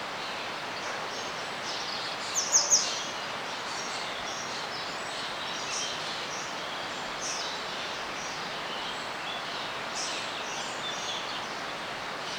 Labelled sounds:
Grey Wagtail (Motacilla cinerea)
- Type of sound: song